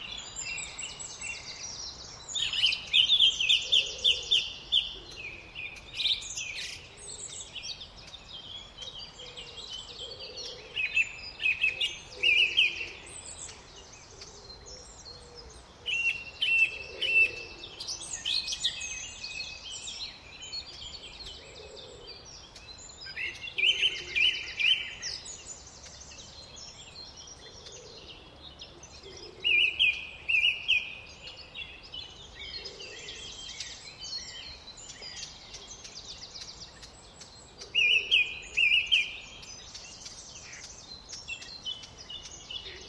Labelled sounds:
Song Thrush (Turdus philomelos)
- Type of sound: song